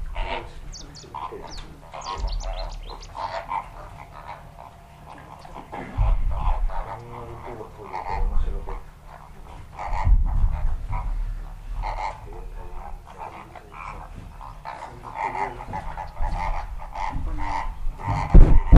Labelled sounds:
Greater Flamingo (Phoenicopterus roseus)
- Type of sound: call